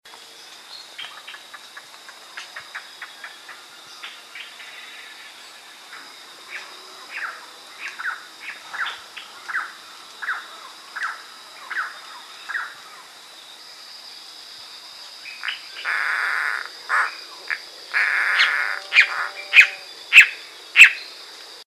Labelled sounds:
Mato Grosso Antbird (Cercomacra melanaria)
- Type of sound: call, duet, song
- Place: Rio Pixaim, Poconé, Mato Grosso, Brazil
- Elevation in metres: 120
- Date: 2007-07-09 6:47
- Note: DCB 580-15i